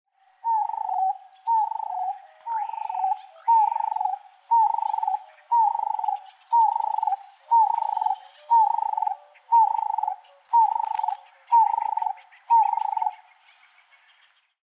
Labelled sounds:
Ring-necked Dove (Streptopelia capicola)
- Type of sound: song
- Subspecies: somalica
- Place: Sof Omar, Ethiopia
- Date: 2015-12-11 14:00